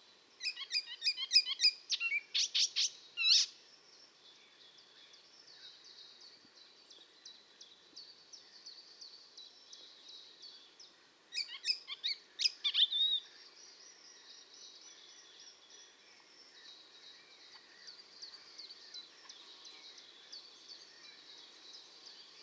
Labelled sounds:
Icterine Warbler (Hippolais icterina)